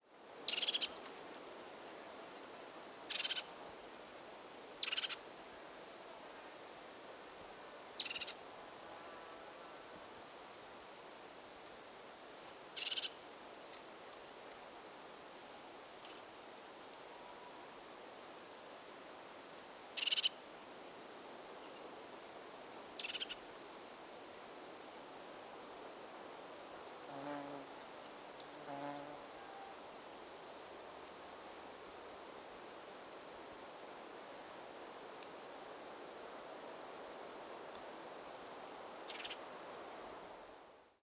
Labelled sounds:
European Crested Tit (Lophophanes cristatus)
- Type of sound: call
- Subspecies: weigoldi
- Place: Loma del Noruego, Segovia, Castilla y León, Spain
- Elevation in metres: 1900
- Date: 2016-08-14 21:15